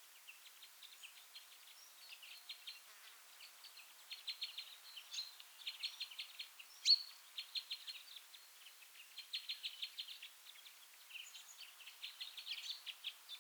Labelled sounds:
Red Crossbill (Loxia curvirostra)
- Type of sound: call